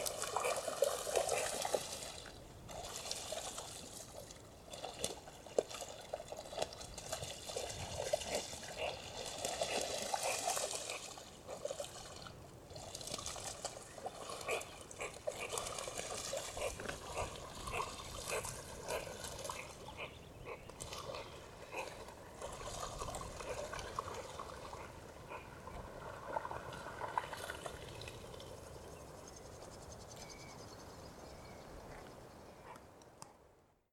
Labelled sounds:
Smew (Mergellus albellus)
- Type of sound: call